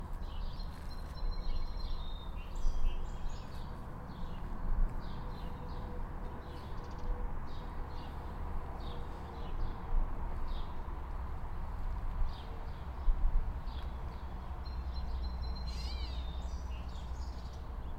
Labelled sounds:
Song Sparrow (Melospiza melodia)
- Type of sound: song
- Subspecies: melodia
- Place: Yard, Croton, New York, United States
- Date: 2016-07-03 9:00
- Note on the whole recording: The resident male that has been breeding here for years. This is part of an informal "study" of exactly how many songs this male sings. Three are exemplified here. Another male in background